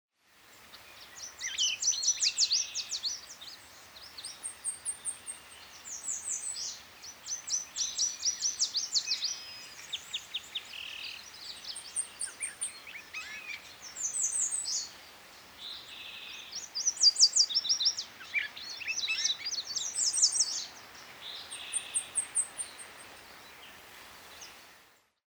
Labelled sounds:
Blackpoll Warbler (Setophaga striata)
- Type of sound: song
- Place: Plum Island, Newbury, Essex County, Massachusetts, United States
- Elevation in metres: 0
- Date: 2012-05-17 08:31